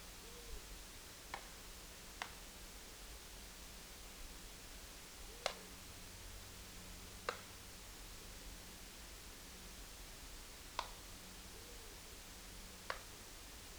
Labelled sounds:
Long-eared Owl (Asio otus)
- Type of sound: song, wing clapp
- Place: Hov, Uppsala, Uppsala län, Sweden
- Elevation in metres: 30
- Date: 2024-03-11 00:45